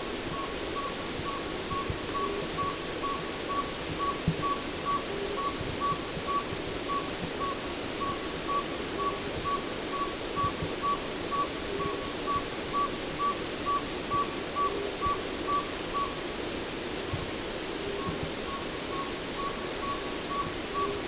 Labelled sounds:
Northern Saw-whet Owl (Aegolius acadicus)